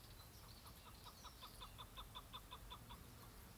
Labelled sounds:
Chukar Partridge (Alectoris chukar)
- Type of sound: call
- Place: Acheleia, Paphos, Cyprus
- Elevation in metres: 10
- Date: 2023-04-18 10:00
- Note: Calls from bird in vegetation close to river